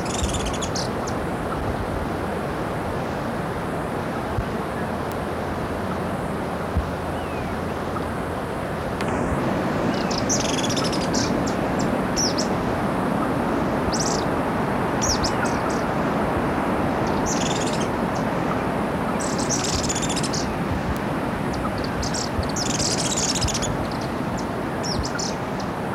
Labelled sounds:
Agile Tit-Tyrant (Uromyias agilis)